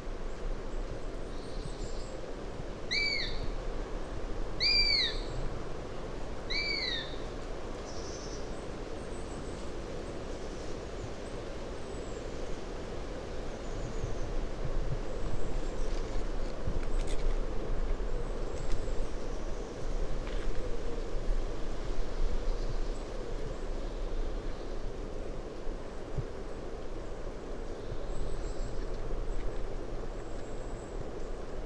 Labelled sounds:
Eurasian Sparrowhawk (Accipiter nisus)
- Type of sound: begging call